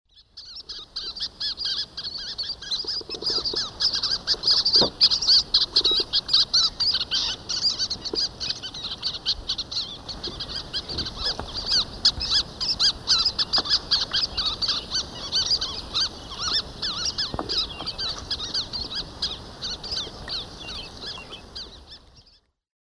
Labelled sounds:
Yellow-billed Tern (Sternula superciliaris)
- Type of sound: flight call
- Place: Sucumbíos: 'La Selva Jungle Lodge', n bank Río Napo, Ecuador
- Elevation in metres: 220